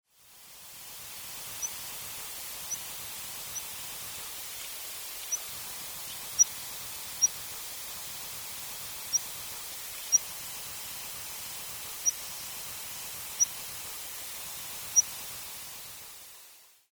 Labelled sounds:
White-browed Ground Tyrant (Muscisaxicola albilora)
- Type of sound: call
- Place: Farellones-Valle Nevado Road, Chile
- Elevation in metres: 2400
- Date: 2007-11-01 7:00